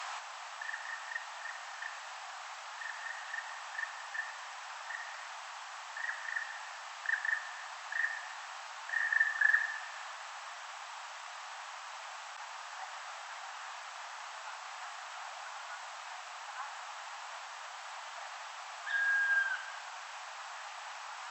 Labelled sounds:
Black Woodpecker (Dryocopus martius)
- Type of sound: call, flight call
- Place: Siebentischwald, Augsburg, Bavarian Swabia, Bavaria(negra I), Germany
- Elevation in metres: 500
- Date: 2016-01-20 13:00